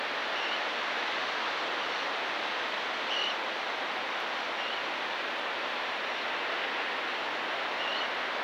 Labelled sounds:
Sandwich Tern (Thalasseus sandvicensis)
- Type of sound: nocturnal flight call
- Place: Île-de-Sein, Finistère, Bretagne, France
- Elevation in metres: 0
- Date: 2019-10-07 00:00